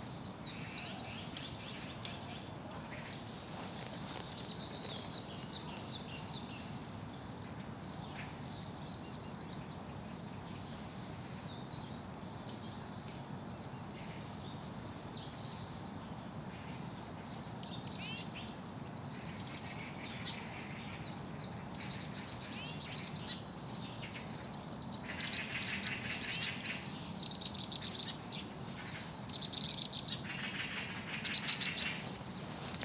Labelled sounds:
Vinous-throated Parrotbill (Sinosuthora webbiana)